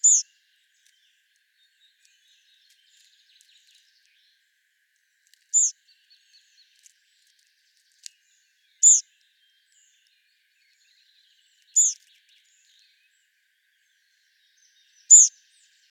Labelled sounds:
Tree Pipit (Anthus trivialis)
- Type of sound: call